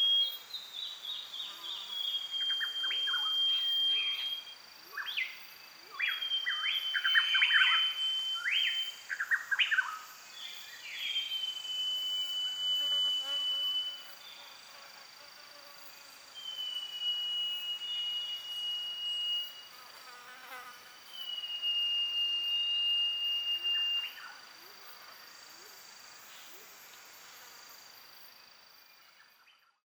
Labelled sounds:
Papuan Scrub Robin (Drymodes beccarii)
- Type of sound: song